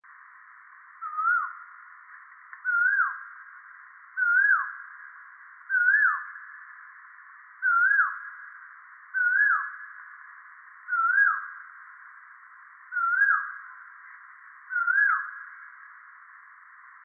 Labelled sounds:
Asian Koel (Eudynamys scolopaceus)
- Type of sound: song
- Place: Longdong GuangZhou, China
- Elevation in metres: 30
- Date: 2008-06-20 15:00